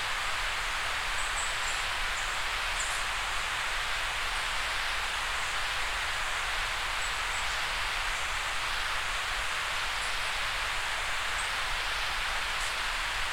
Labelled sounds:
Hazel-fronted Pygmy Tyrant (Pseudotriccus simplex)
- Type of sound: song